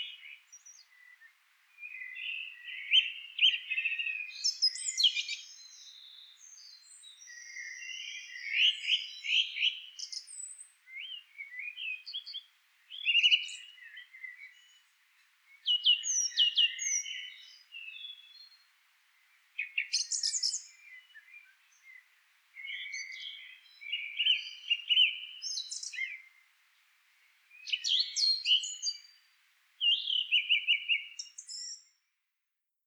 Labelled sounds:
Song Thrush (Turdus philomelos)
- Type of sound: song